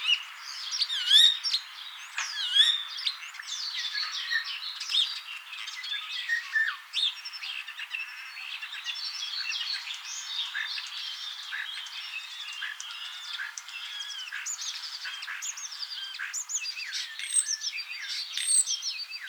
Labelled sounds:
Common Starling (Sturnus vulgaris)
- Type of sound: song